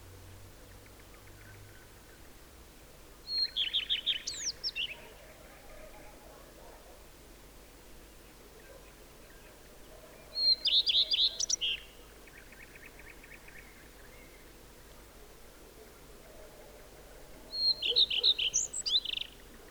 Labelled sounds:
Common Redstart (Phoenicurus phoenicurus)
- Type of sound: song